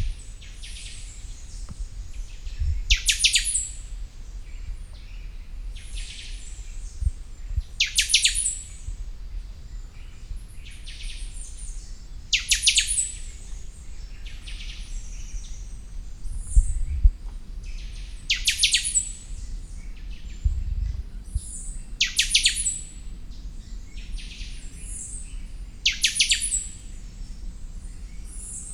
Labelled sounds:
Buffy-fronted Seedeater (Sporophila frontalis)
- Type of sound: song